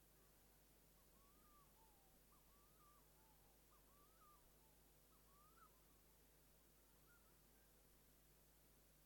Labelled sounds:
Manx Shearwater (Puffinus puffinus)
- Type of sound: nocturnal flight call
- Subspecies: puffinus
- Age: adult
- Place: Kinloch, Isle of Rum, Scotland, United Kingdom
- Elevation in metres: 10
- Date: 2021-04-10 22:21